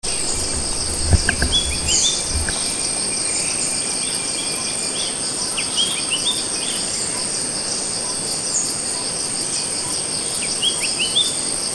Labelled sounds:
Little Grey Greenbul (Eurillas gracilis)
- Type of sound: song
- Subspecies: extrema
- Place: Kakum National Park, Ghana
- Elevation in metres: 100
- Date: 2010-03-02